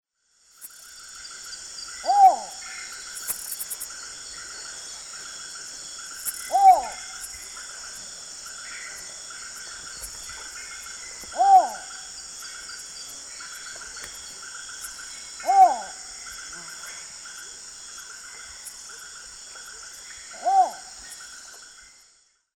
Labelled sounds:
Least Bittern (Ixobrychus exilis)
- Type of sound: call
- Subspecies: limoncochae
- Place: Orellana: Laguna Añangu ('Napo Wildlife Center'), s-bank Río Napo, Ecuador
- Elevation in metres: 225